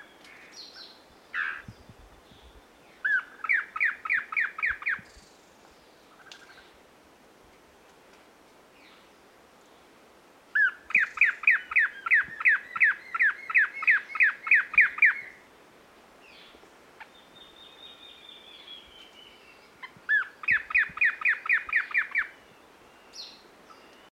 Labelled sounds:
Blackish Antbird (Cercomacroides nigrescens)